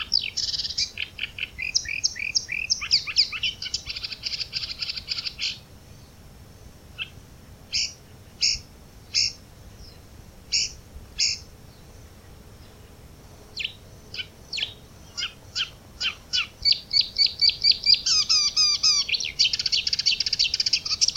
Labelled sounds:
Marsh Warbler (Acrocephalus palustris)
- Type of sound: song